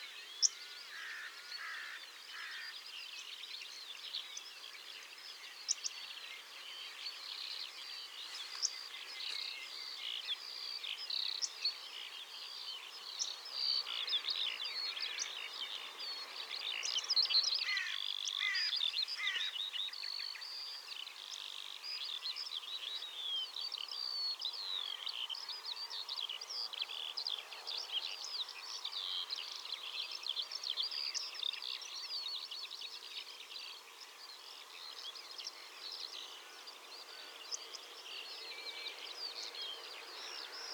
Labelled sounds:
Corn Bunting (Emberiza calandra)
- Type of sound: alarm call, call, buzz call
- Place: Davron, Yvelines, Île-de-France, France
- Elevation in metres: 110
- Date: 2020-04-18 07:00